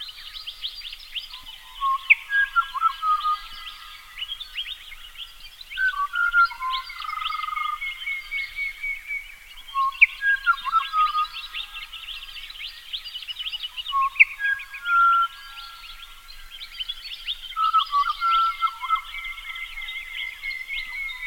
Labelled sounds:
Pied Butcherbird (Cracticus nigrogularis)